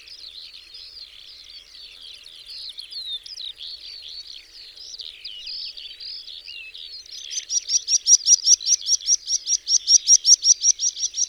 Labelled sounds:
Meadow Pipit (Anthus pratensis)
- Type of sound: song